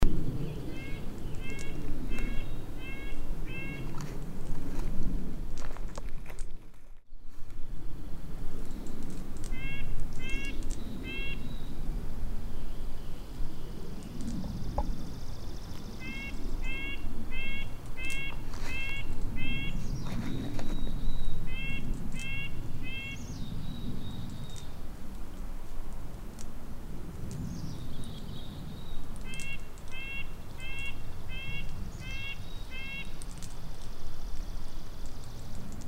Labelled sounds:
Red-breasted Nuthatch (Sitta canadensis)
- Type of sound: song
- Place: Flagstaff Mountain Park, Boulder County, Colorado, United States
- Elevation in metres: 2100
- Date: 2015-06-09 08:31